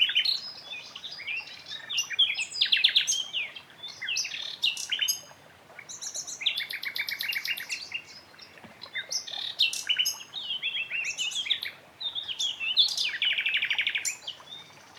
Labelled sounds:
Common Nightingale (Luscinia megarhynchos)
- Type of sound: song